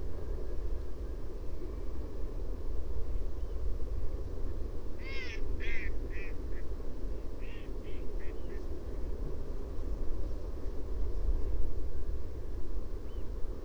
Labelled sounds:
Mallard (Anas platyrhynchos)
- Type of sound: call
- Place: Tacumshin Lake (East End), County Wexford, Ireland
- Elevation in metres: 0
- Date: 2023-08-04 23:00